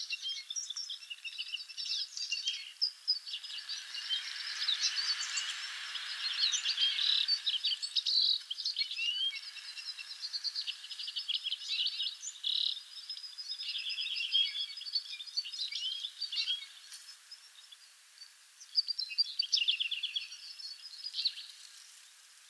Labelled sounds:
Lawrence's Goldfinch (Spinus lawrencei)